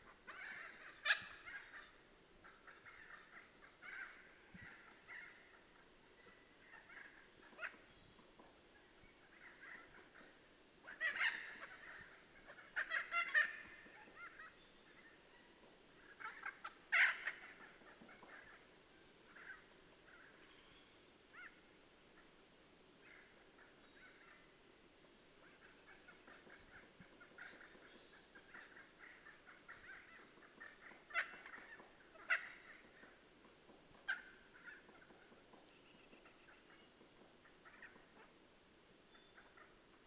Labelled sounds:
Thick-billed Parrot (Rhynchopsitta pachyrhyncha)
- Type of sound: call